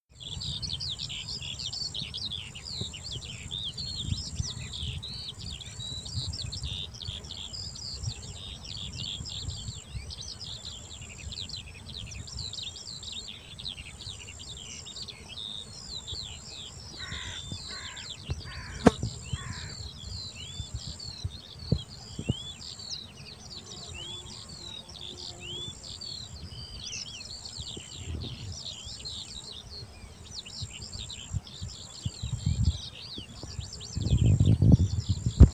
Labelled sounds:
Eurasian Skylark (Alauda arvensis)
- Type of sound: song
- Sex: male
- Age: adult
- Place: Oprisavci, Općina Oprisavci, Brodsko-posavska županija, Croatia
- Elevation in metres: 80
- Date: 2020-06-02 10:00